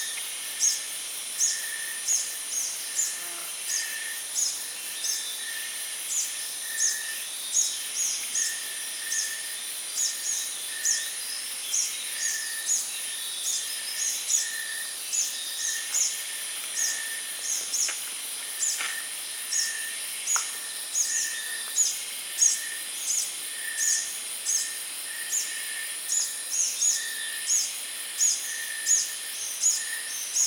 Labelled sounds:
Plain Sunbird (Anthreptes simplex)
- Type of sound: begging call